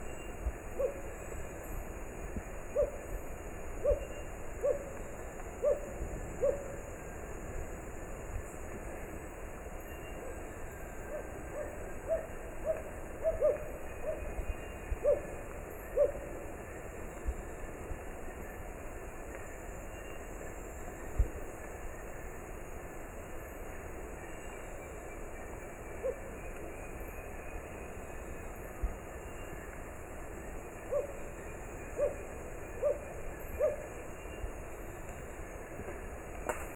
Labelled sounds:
Long-tailed Potoo (Nyctibius aethereus)
- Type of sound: call
- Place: Machadinho d'Oeste, Rondônia, Brazil
- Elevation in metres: 90
- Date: 2014-02-09 05:30